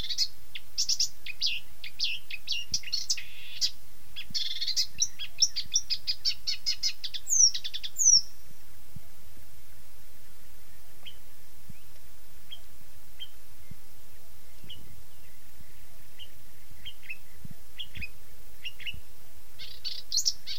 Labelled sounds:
Marsh Warbler (Acrocephalus palustris)
- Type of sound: song